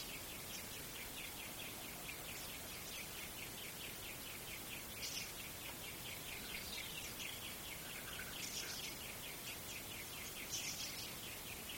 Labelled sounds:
Grey-breasted Spiderhunter (Arachnothera modesta)